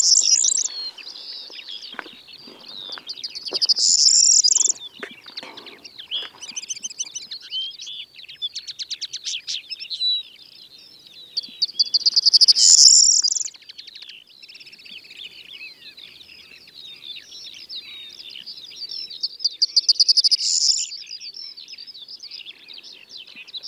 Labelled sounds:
Corn Bunting (Emberiza calandra)
- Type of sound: song